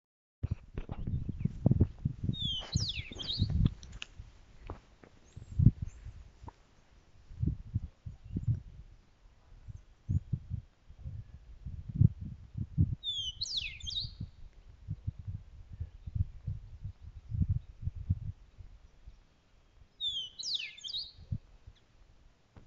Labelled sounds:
Eastern Meadowlark (Sturnella magna)
- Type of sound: song
- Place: Bogotá, Bogotá, Colombia
- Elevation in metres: 3100
- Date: 2020-07-18 07:30